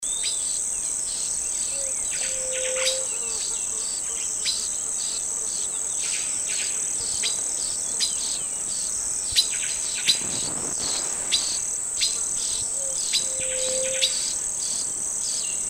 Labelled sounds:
White-tipped Dove (Leptotila verreauxi)
- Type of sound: song
- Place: San Lorenzo, Loreto, Peru
- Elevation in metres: 160
- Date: 2013-06-10 10:30